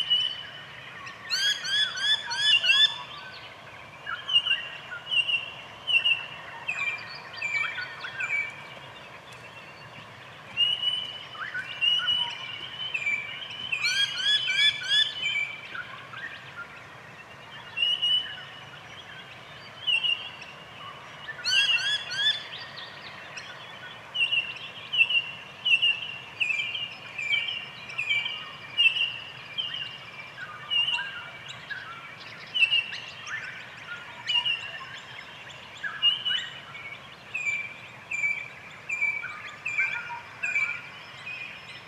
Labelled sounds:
Noisy Miner (Manorina melanocephala)
- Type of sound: dawn song